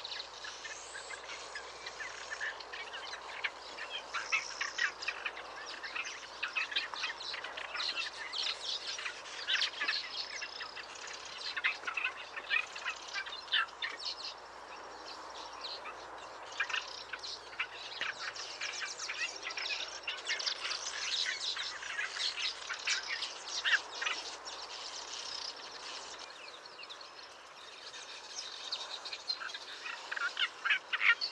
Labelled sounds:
Eurasian Reed Warbler (Acrocephalus scirpaceus)
- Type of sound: song